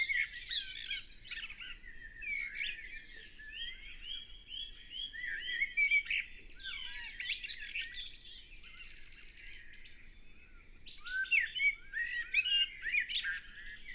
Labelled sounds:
Common Blackbird (Turdus merula)
- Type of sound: song
- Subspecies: merula
- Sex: male
- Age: adult
- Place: Ryedale District (near Helperthorpe), North Yorkshire, England, United Kingdom
- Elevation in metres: 80
- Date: 2023-03-31 06:06